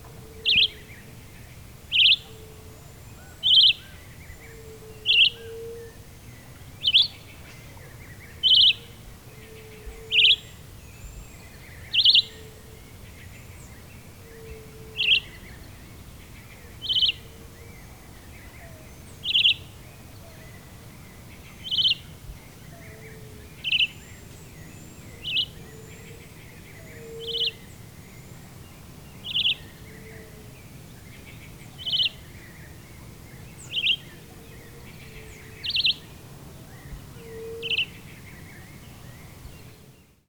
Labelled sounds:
Chivi Vireo (Vireo chivi)
- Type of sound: song